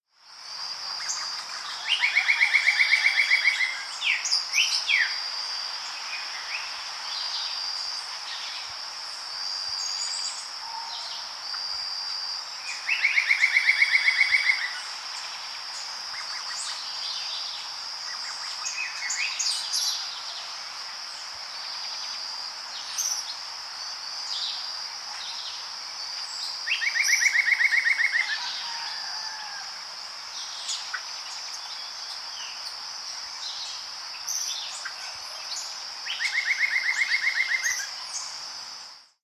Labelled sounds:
Black-banded Woodcreeper (Dendrocolaptes picumnus)
- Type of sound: song
- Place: Palmichal area, Carabobo, Venezuela
- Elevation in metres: 600
- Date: 2007-07-28 07:00
- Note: ID certainty 100%. (Archiv. tape 511 side A track 3 seq. A)